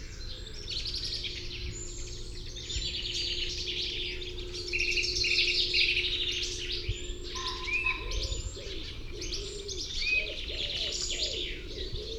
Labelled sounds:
Song Thrush (Turdus philomelos)
- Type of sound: song